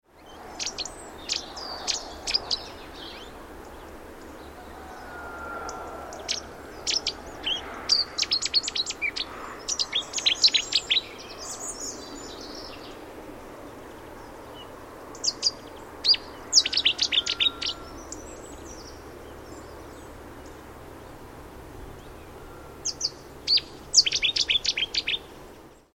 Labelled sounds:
Cetti's Warbler (Cettia cetti)
- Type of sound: song, subsong
- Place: Os Mollóns, Louro, Muros, Galicia, Spain
- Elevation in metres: 20
- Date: 2021-10-12 09:30